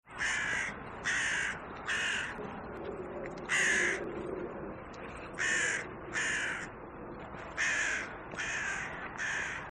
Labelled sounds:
Carrion Crow (Corvus corone)
- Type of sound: call
- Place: Handschuhsheimer Feld, (near Heidelberg), Baden-Württemberg, Germany
- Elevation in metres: 110
- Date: 2019-02-19 15:36